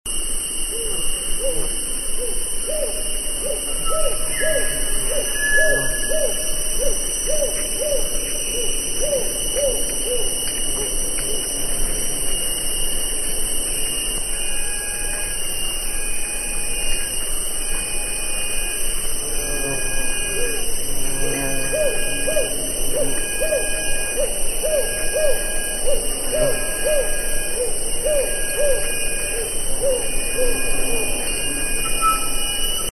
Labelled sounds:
White-crowned Hornbill (Berenicornis comatus)
- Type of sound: song
- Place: Matan, West Kalimantan, Borneo, Indonesia
- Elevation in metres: 60
- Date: 1999-09-13